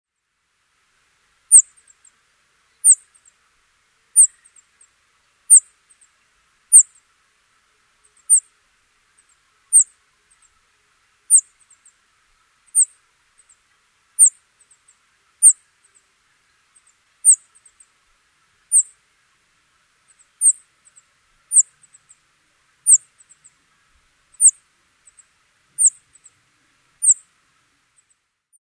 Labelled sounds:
Rock Bunting (Emberiza cia)
- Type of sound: call
- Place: Val-d'Isère, Savoie, Auvergne-Rhône-Alpes, France
- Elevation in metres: 2000
- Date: 2019-08-13 07:30
- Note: Calls from adult male